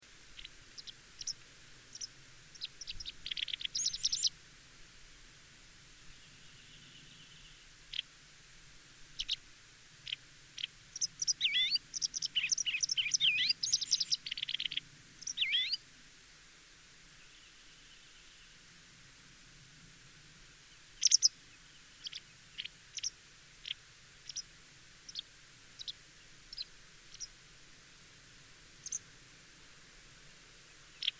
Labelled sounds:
White Wagtail (Motacilla alba)
- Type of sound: song
- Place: Sokas, Latvia
- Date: 2010-04-27 17:00